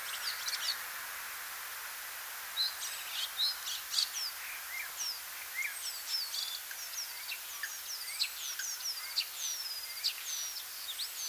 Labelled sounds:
Common Starling (Sturnus vulgaris)
- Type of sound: imitation, song
- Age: adult
- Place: Zagreb, Grad Zagreb, Grad Zagreb, Croatia
- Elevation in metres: 110
- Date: 2024-02-18 09:45
- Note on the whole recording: Imitation of police siren at 0:45